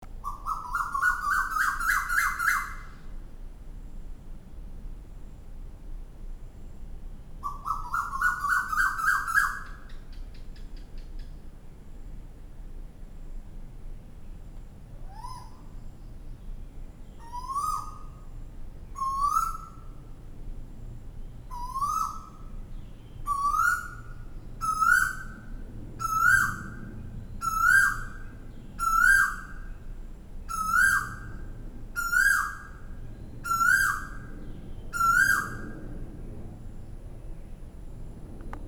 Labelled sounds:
Asian Koel (Eudynamys scolopaceus)
- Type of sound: call, song
- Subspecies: malayanus
- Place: Port Dixon Howes, Malaysia
- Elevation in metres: 30
- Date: 2011-01-27 19:50
- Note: probably at its roost site. Already dark